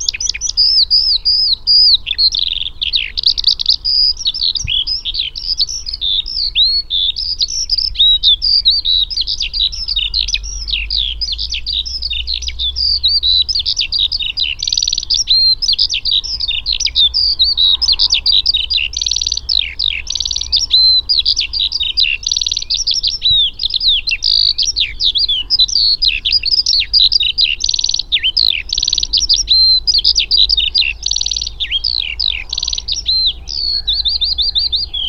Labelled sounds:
Eurasian Skylark (Alauda arvensis)
- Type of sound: song